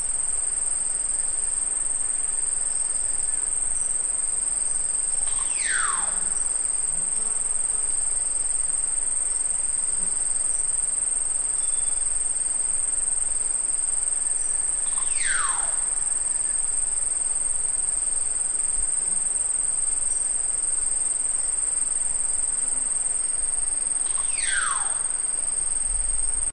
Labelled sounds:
Casqued Oropendola (Cacicus oseryi)
- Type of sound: song